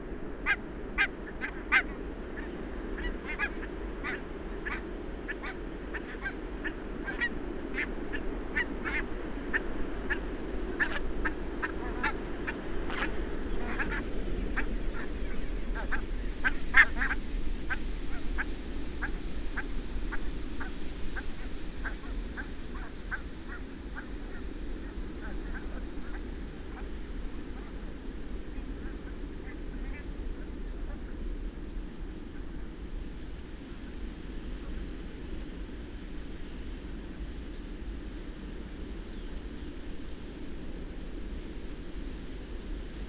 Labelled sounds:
Barnacle Goose (Branta leucopsis)
- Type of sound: flight call